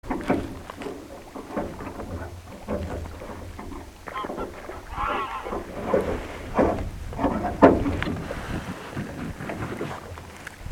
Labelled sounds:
Greylag Goose (Anser anser)
- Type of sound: flight call
- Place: Damchik, Kamyzyaksky District, Astrakhan Oblast, Russian Federation
- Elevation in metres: -30
- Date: 2021-09-28 22:30